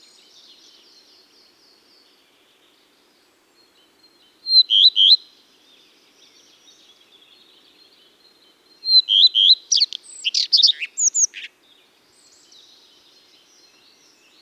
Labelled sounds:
Common Redstart (Phoenicurus phoenicurus)
- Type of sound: song